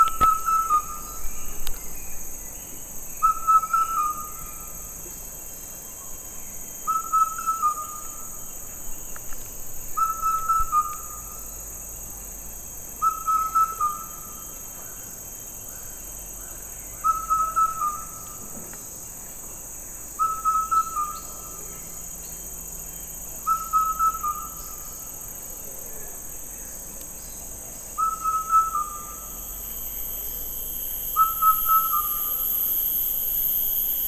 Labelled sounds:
Indian Cuckoo (Cuculus micropterus)
- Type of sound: call
- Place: Temburong Forest, Brunei
- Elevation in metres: 20
- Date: 2019-03-29 17:30